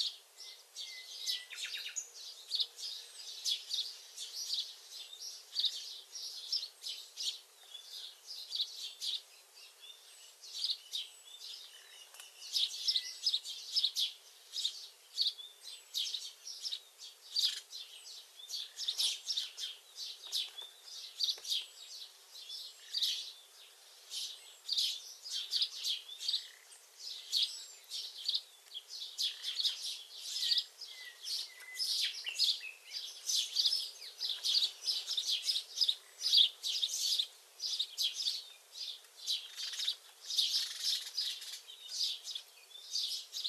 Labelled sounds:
House Sparrow (Passer domesticus)